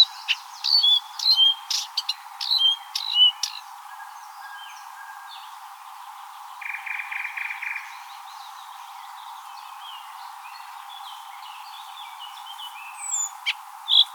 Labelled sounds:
Blyth's Reed Warbler (Acrocephalus dumetorum)
- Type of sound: song